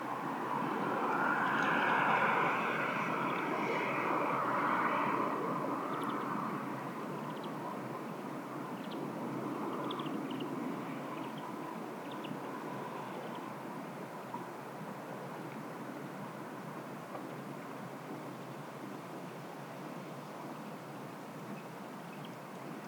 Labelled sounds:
European Greenfinch (Chloris chloris)
- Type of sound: flight call
- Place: Bobingen / Schwettinger -in Bayern, Germany
- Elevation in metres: 516
- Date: 2022-01-29